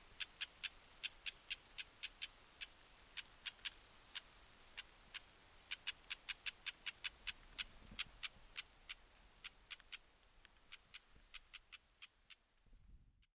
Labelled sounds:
Booted Warbler (Iduna caligata)
- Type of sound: call